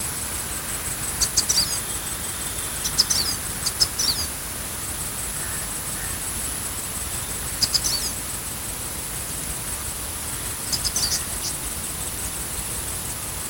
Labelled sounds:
Purple-rumped Sunbird (Leptocoma zeylonica)
- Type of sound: song
- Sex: male
- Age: adult
- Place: Chennai, Kanchipuram, Tamil Nadu, India
- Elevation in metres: 0
- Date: 2020-10-10 08:00